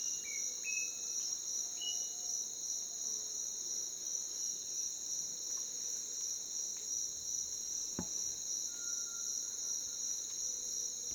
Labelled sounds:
Northern Nightingale-Wren (Microcerculus philomela)
- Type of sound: song